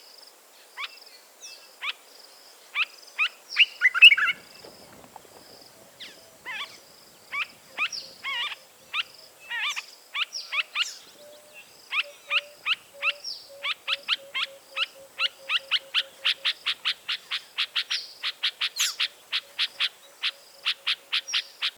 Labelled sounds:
Dark-capped Bulbul (Pycnonotus tricolor)
- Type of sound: song